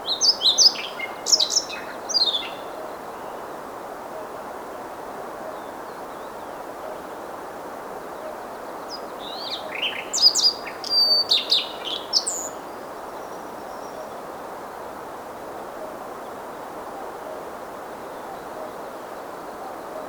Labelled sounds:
Siberian Rubythroat (Calliope calliope)